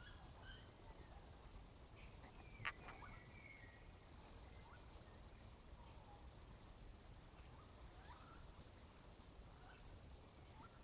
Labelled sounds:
Great Slaty Woodpecker (Mulleripicus pulverulentus)
- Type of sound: call